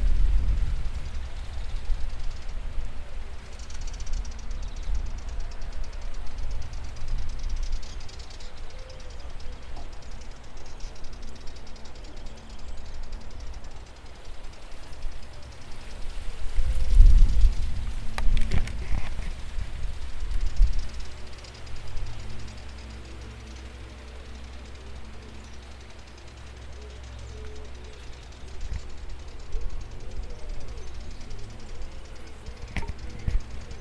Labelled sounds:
Sardinian Warbler (Curruca melanocephala)